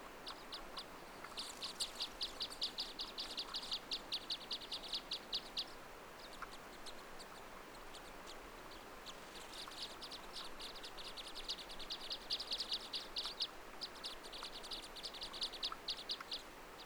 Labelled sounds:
Red Crossbill (Loxia curvirostra)
- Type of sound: call